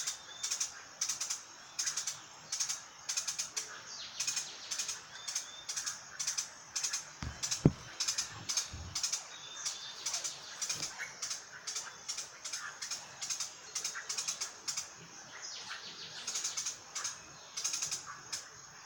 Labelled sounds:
Rufous-and-white Wren (Thryophilus rufalbus)
- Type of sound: call